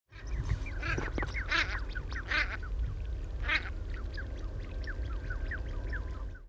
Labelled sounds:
Common Shelduck (Tadorna tadorna)
- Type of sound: call, flight call
- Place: Jenkinstown, Louth, County Louth, Ireland
- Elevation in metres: 0
- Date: 2022-06-22 09:00